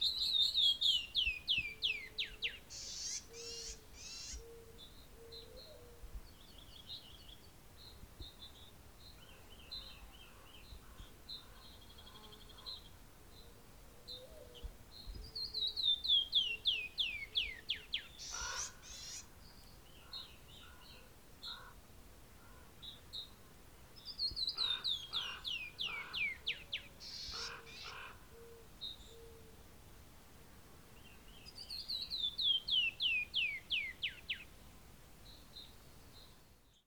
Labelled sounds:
Canyon Wren (Catherpes mexicanus)